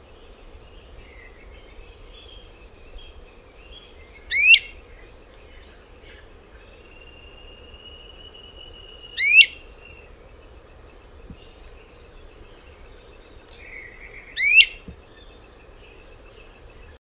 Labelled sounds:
Great Crested Flycatcher (Myiarchus crinitus)
- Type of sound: call